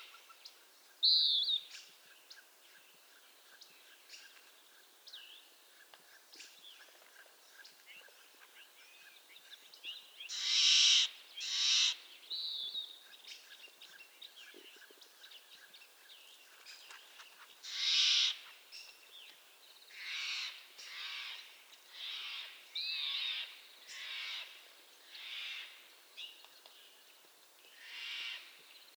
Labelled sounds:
Steller's Jay (Cyanocitta stelleri)
- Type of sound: call